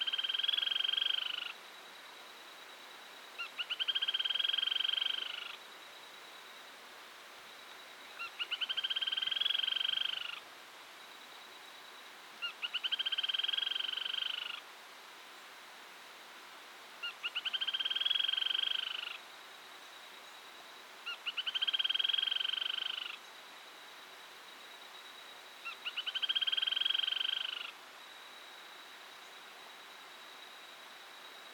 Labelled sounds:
Cinereous-breasted Spinetail (Synallaxis hypospodia)
- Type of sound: call